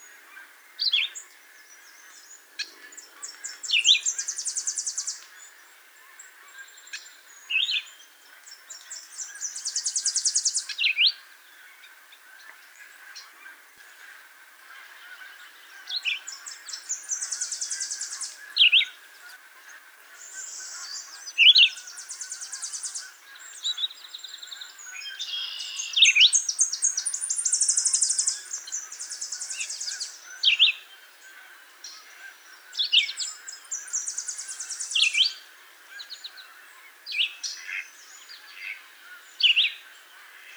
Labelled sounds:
Philadelphia Vireo (Vireo philadelphicus)